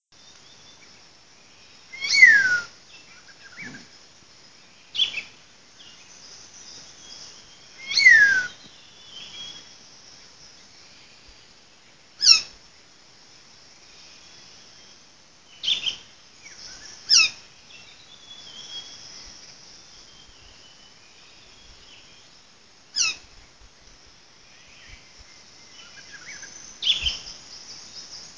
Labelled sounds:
Grey-sided Laughingthrush (Pterorhinus caerulatus)
- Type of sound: song
- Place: Eaglenest WLS - Lama Camp, India
- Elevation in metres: 2400
- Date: 2016-05-01 06:30